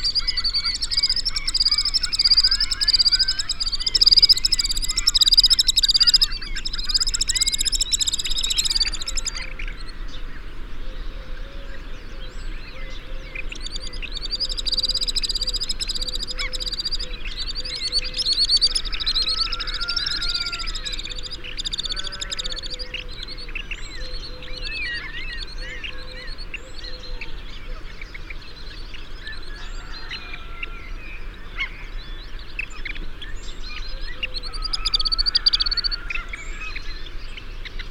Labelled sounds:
Common Sandpiper (Actitis hypoleucos)